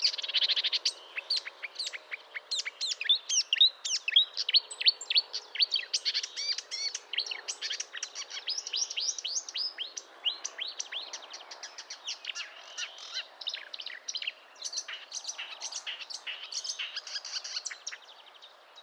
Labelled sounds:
Marsh Warbler (Acrocephalus palustris)
- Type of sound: song